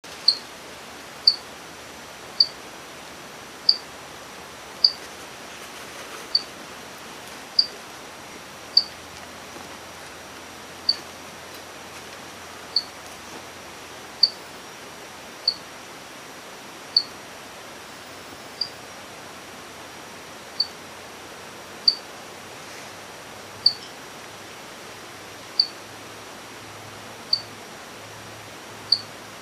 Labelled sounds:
Scissor-tailed Nightjar (Hydropsalis torquata)
- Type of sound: song
- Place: Silvânia, Goiás, Floresta Nacional de Silvânia., Brazil
- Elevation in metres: 950
- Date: 2018-07-24 5:47